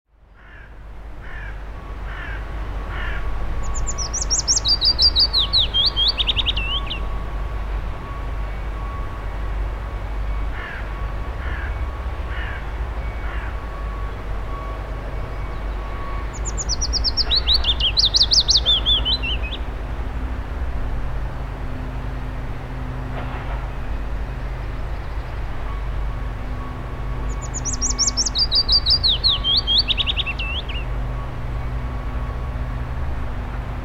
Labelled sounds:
Willow Warbler (Phylloscopus trochilus)
- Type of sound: song
- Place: Delta de la Dranse, Haute-Savoie, France
- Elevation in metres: 380
- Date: 2013-05-02